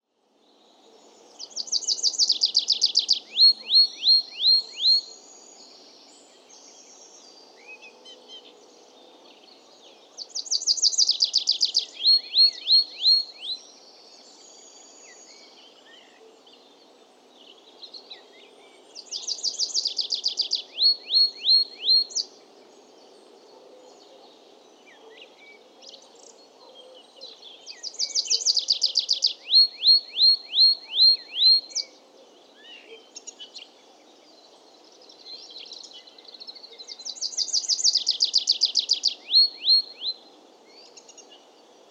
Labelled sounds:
Tree Pipit (Anthus trivialis)
- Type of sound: perched song
- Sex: male
- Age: adult
- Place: Xinzo, Brión, A Coruña, Galicia, Spain
- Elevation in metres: 100
- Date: 2024-04-10 18:00
- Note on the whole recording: SNR 51 dB (ISO/ITU) Perched on a electric wire